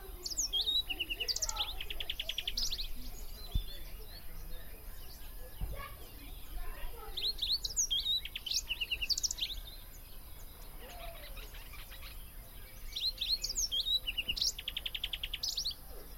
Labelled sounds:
Streaky-headed Seedeater (Crithagra gularis)
- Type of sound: song
- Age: adult
- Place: Wild Fig Farm, Wild Fig Country Estate, South Africa
- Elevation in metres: 900
- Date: 2018-12-24 16:00